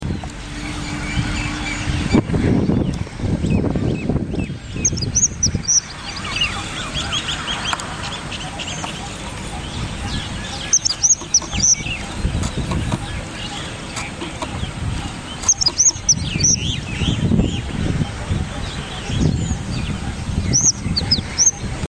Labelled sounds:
Bengal Bush Lark (Mirafra assamica)
- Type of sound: call
- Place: Durgapur, Bardhaman, West Bengal, India
- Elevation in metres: 80
- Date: 2014-04-29 06:30
- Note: Eqipment Canon Powershot S3 IS